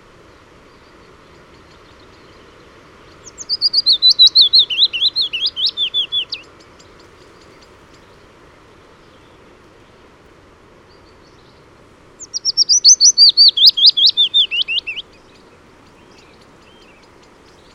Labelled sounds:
Willow Warbler (Phylloscopus trochilus)
- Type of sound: song